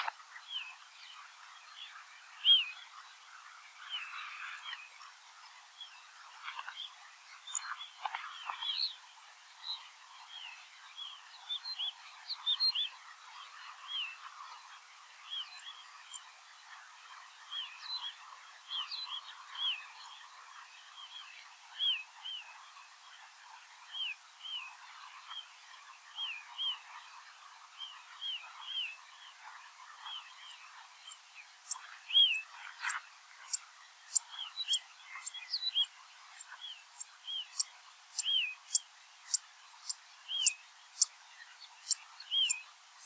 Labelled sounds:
Socotra Cisticola (Cisticola haesitatus)
- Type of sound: song
- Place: Di-Zatmoh, Socotra, Yemen
- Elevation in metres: 3
- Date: 2000-03-05 07:00
- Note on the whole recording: The first 30 seconds is dominated by Eremopterix nigriceps, with Apus berliozi in background at 0:08. Recording processed in Audacity (normalised, high-pass filtered, noise removed)